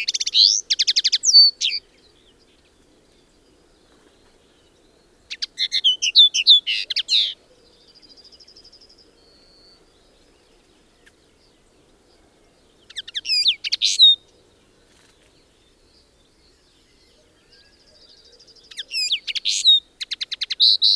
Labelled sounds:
Common Linnet (Linaria cannabina)
- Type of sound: song